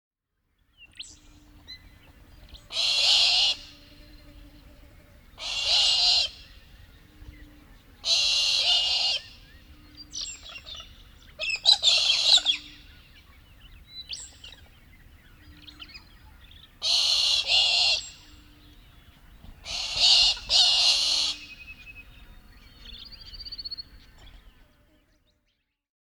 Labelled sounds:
Galah (Eolophus roseicapilla)
- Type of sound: alarm call, call
- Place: Yathong Nature Reserve, Eastern Boundary, New South Wales, Australia
- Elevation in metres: 190
- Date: 2021-10-06 09:00